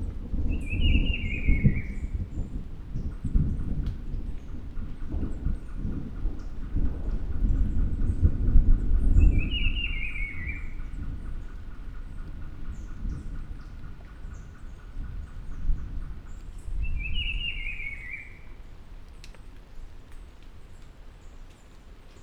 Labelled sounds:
Black-billed Peppershrike (Cyclarhis nigrirostris)
- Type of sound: song